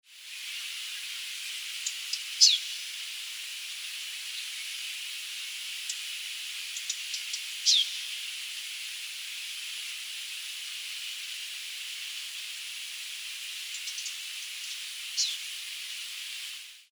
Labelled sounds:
Variable Sunbird (Cinnyris venustus)
- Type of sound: call
- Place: Mgahinga National Park, Kisoro, Uganda
- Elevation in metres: 2400
- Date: 2015-02-24 06:45